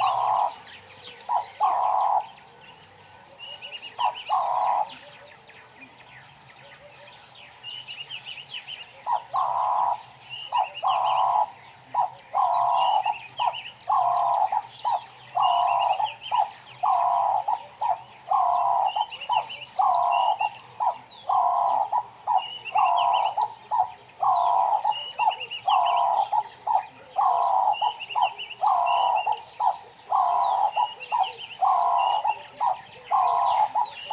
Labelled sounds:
Ring-necked Dove (Streptopelia capicola)